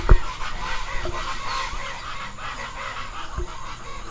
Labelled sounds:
Chestnut-winged Chachalaca (Ortalis garrula)
- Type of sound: song
- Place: San José de Uré, San José de Uré, Córdoba, Colombia
- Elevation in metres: 80
- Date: 2016-08-17 08:00
- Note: Probably same flock of the other recordings.Same habitat features